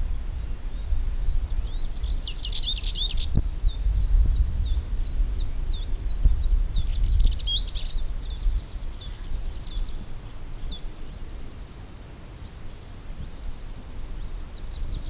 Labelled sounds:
Dartford Warbler (Curruca undata)
- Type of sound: song